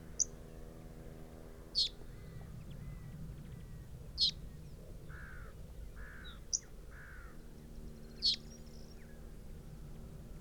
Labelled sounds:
Corn Bunting (Emberiza calandra)
- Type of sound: call
- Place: Ryedale District (near West Lutton), North Yorkshire, England, United Kingdom
- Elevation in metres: 110
- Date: 2015-07-15 07:04